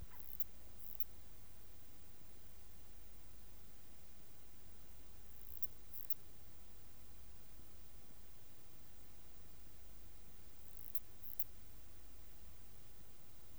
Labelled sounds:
Noble Bright Bush-cricket (Poecilimon nobilis)
- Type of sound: calling song
- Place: Lakonia, Mistras, Greece
- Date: 1983-05-03